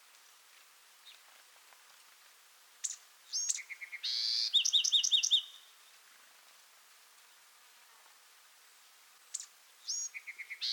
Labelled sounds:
Bewick's Wren (Thryomanes bewickii)
- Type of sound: song